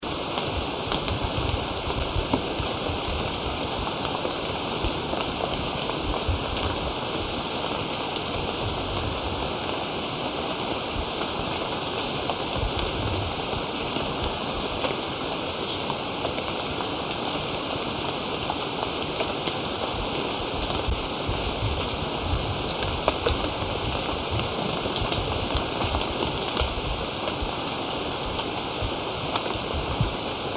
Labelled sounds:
Andean Laniisoma (Laniisoma buckleyi)
- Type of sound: song
- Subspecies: buckleyi
- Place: Morona-Santiago: w-slope Cord. de Cutucú, Ecuador
- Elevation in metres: 1230
- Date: 2002-08-23 12:00